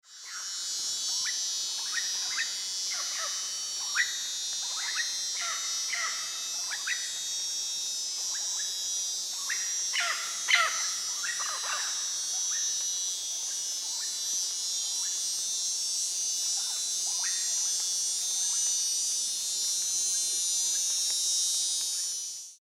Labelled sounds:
Blue-cheeked Amazon (Amazona dufresniana)
- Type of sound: call
- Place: Mana, piste ONF Dégrad Florian, French Guiana
- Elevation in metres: 20
- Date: 2010-08-31